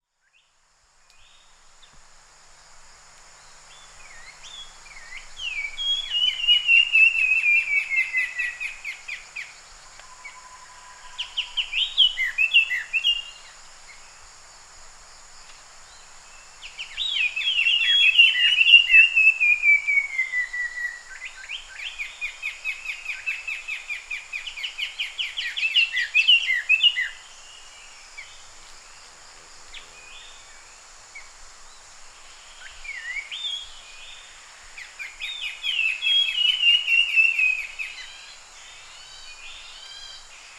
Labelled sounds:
Rufous-crowned Babbler (Malacopteron magnum)
- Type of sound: song
- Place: Danum Valley, Sabah, Borneo, Malaysia
- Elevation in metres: 300